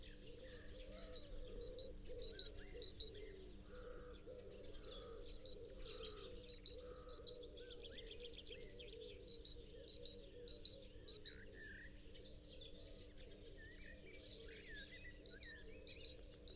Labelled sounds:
Great Tit (Parus major)
- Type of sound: call
- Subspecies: newtoni
- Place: Ryedale District (near Helperthorpe), North Yorkshire, England, United Kingdom
- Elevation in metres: 80
- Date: 2018-03-13 05:22